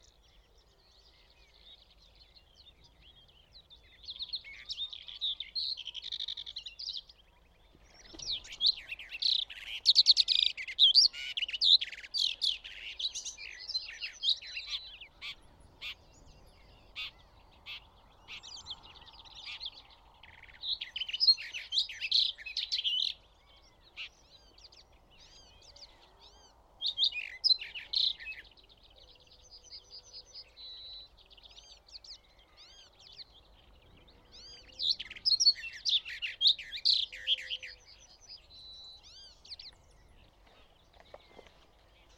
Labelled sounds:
Barred Warbler (Curruca nisoria)
- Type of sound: song